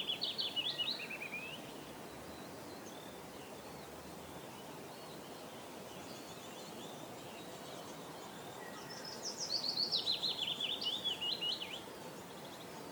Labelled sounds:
Willow Warbler (Phylloscopus trochilus)
- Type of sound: song